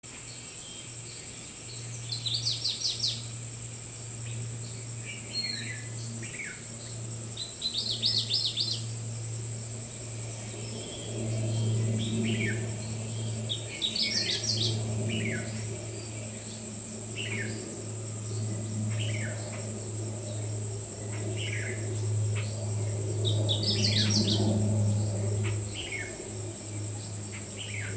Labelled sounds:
Grey-crowned Warbler (Phylloscopus tephrocephalus)
- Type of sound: call, song
- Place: Tatkon, Yamethin, Naypyidaw Union Territory, Myanmar
- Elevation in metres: 440
- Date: 2015-10-28 09:00